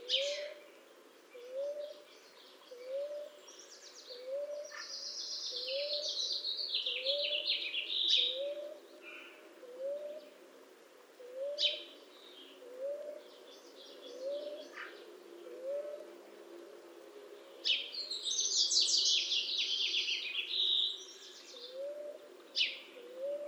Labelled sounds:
Common Ground Dove (Columbina passerina)
- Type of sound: song